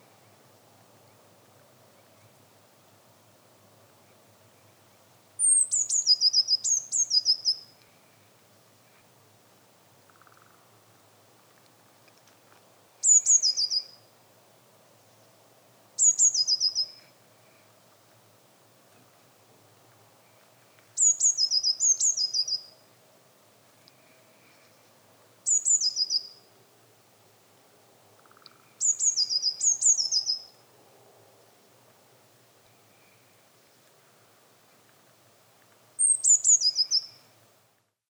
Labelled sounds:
Eurasian Blue Tit (Cyanistes caeruleus)
- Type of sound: song